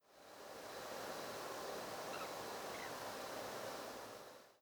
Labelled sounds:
Sandwich Tern (Thalasseus sandvicensis)
- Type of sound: nocturnal flight call
- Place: Tarnos, Landes, Nouvelle-Aquitaine, France
- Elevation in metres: 40
- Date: 2021-04-23 00:31